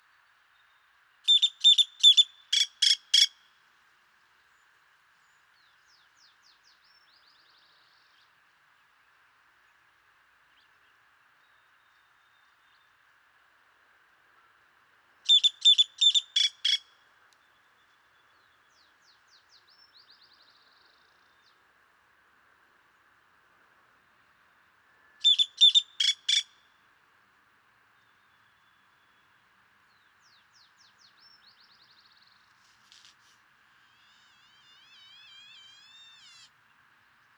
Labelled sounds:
Great-tailed Grackle (Quiscalus mexicanus)
- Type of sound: song
- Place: PArque Yecahuitzol (near Ciudad de México), Ciudad de México, Mexico
- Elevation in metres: 2300
- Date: 2021-01-30 09:30
- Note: Wildtronics mono Amplified Tascam Dr05